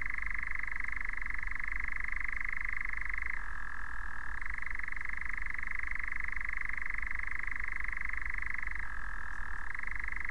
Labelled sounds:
European Nightjar (Caprimulgus europaeus)